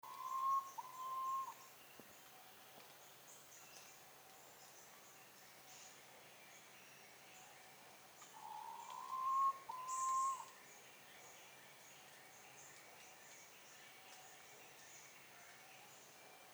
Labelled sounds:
Philippine Pitta (Erythropitta erythrogaster)
- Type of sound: song
- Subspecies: erythrogaster
- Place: Puerto Princesa, Palawan, MIMAROPA, Philippines
- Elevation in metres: 40
- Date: 2017-06-07 11:00